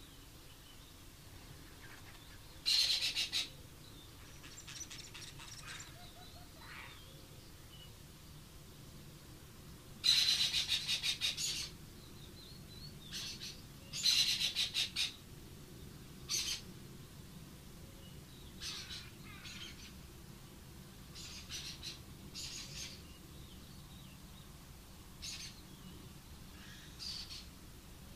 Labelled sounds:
Lesser Kestrel (Falco naumanni)